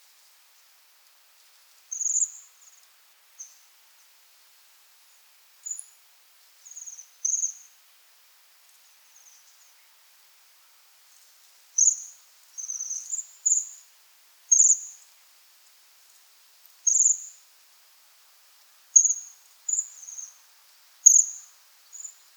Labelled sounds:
Bohemian Waxwing (Bombycilla garrulus)